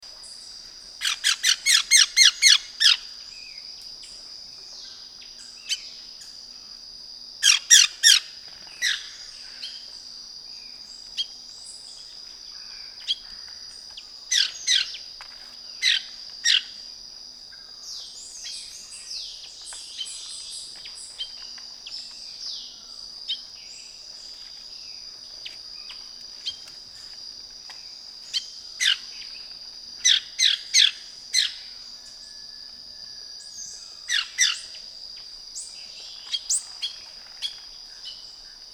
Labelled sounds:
Olive Tanager (Chlorothraupis frenata)
- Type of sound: call
- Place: Rio Bigal Biological Reserve, Orellana, Ecuador
- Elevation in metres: 950
- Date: 2013-01-10 07:00
- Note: natural vocalization; calls from a single bird moving with a large mid-story flock in tall primary foothill forest